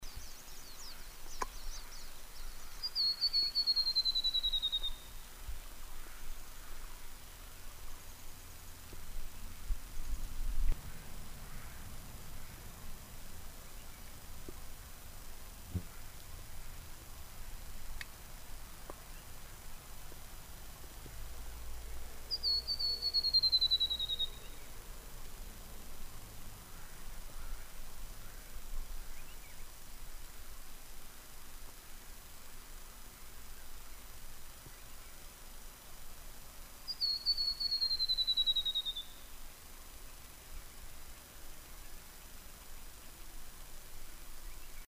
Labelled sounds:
Grey-throated Babbler (Stachyris nigriceps)
- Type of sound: song
- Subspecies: davisoni
- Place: Fraser's Hill, Pahang, Malaysia
- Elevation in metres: 1150
- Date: 2011-09-10 08:30